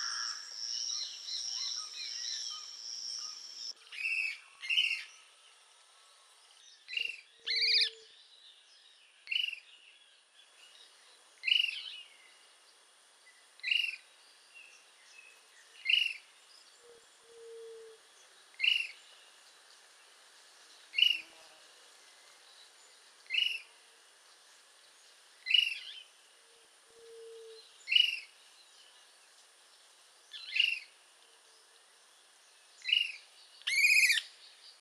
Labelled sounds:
Narrow-billed Woodcreeper (Lepidocolaptes angustirostris)